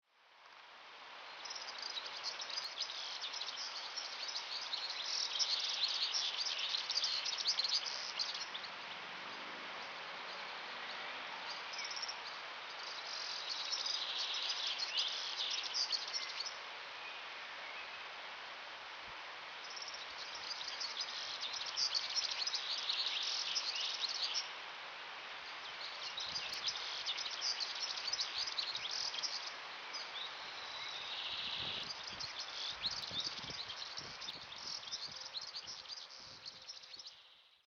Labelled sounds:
European Serin (Serinus serinus)
- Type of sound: song
- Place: Sandskogen - Ystad., Sweden
- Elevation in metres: 5
- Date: 2010-05-10 18:00
- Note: The song is its common 'buzzing trill'